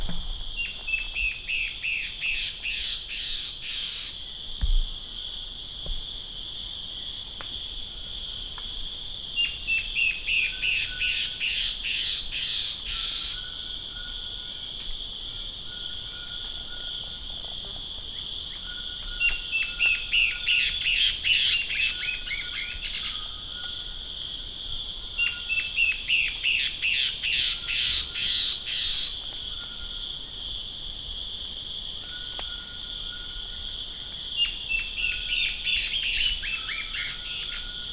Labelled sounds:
Peruvian Warbling Antbird (Hypocnemis peruviana)
- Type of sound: song
- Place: Brazil
- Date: 2009-04-13
- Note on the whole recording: track T2048